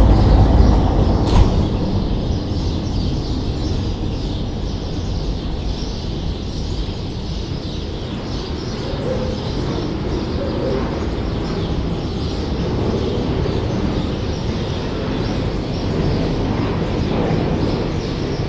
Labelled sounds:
House Sparrow (Passer domesticus)
- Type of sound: song